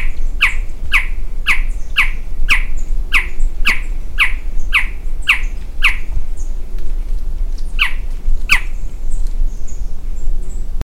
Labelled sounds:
Rufous-vented Tapaculo (Scytalopus femoralis)
- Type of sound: song